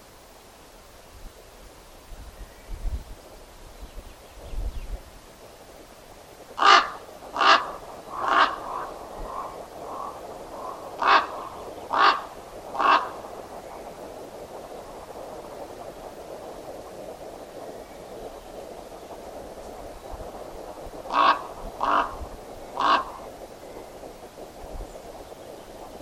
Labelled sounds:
Northern Raven (Corvus corax)
- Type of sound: call